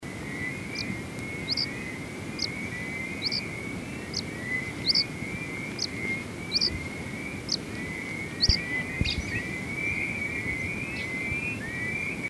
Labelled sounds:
Rufous-breasted Chat-Tyrant (Ochthoeca rufipectoralis)
- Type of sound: flight song
- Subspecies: obfuscata
- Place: Azuay: 5.5 km SW Molleturo, Ecuador
- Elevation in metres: 3250
- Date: 1991-03-02 18:40